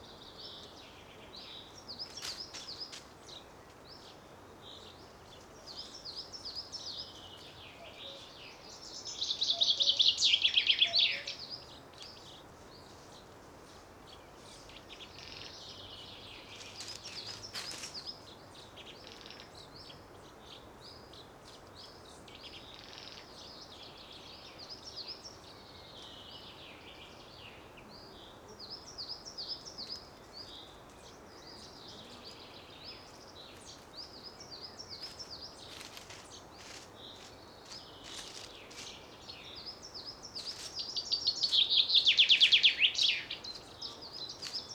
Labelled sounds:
Common Chaffinch (Fringilla coelebs)
- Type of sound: song